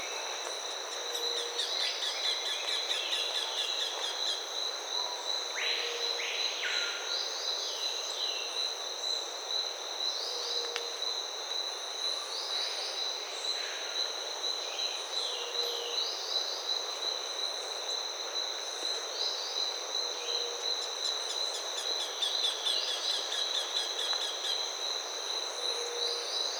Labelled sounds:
Red-stained Woodpecker (Veniliornis affinis)
- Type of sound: song
- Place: Serranía Sadiri, Madidi NP, La Paz, Bolivia
- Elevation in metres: 800
- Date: 2017-11-09 06:30
- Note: Amplified, high-pass 350 Hz